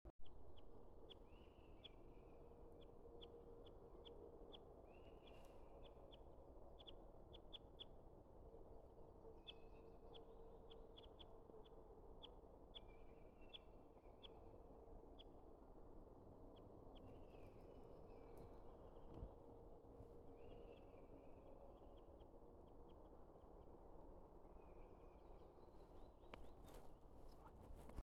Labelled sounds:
Scottish Crossbill (Loxia scotica)
- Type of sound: flight call
- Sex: male
- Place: Dulnain Bridge, Highland Council, Scotland, United Kingdom
- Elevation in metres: 260
- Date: 2022-04-22 07:00
- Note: N20 flight calls. Identification suggested by Chris Batty. Recording not edited, straight from phone. Photos available if of interest